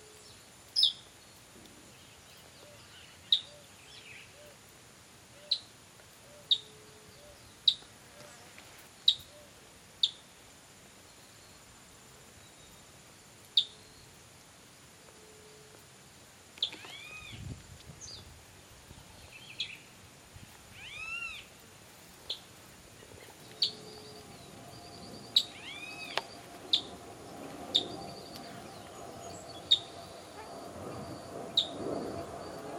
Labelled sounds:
Rufous-sided Crake (Laterallus melanophaius)
- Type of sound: alarm call